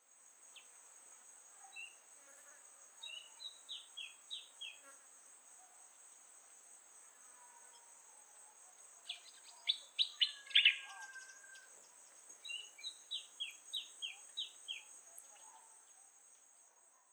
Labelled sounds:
Splendid Sunbird (Cinnyris coccinigastrus)
- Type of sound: call, song
- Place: Kantène, Ziguinchor, Casamance, Senegal
- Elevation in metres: 20
- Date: 2019-01-18 18:00